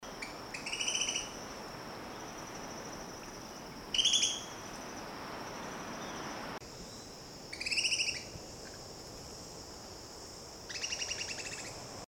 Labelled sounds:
Pale-eyed Pygmy Tyrant (Atalotriccus pilaris)
- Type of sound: Call
- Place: Morrillo, Azuero, Panama
- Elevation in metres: 1
- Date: 2011-06-22
- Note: Edge of Mangroves. In Angehr & Dean, referred to as Lophotriccus pilaris